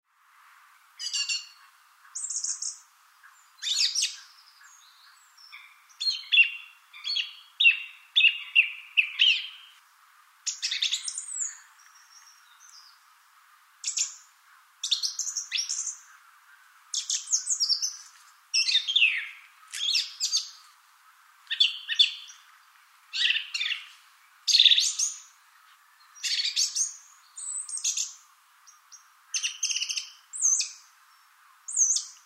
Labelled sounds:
Song Thrush (Turdus philomelos)
- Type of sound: song
- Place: Clingendael Sterrebos e.o, Wassenaar, ZH, Netherlands
- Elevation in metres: 1
- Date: 2014-01-25 08:05